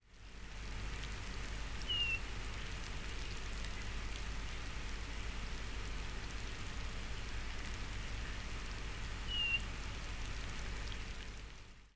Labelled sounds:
European Golden Plover (Pluvialis apricaria)
- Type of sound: nocturnal flight call
- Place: Arrondissement d'Orléans (near Chécy), Loiret, Centre-Val de Loire, France
- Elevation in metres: 110
- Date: 2023-12-18 03:30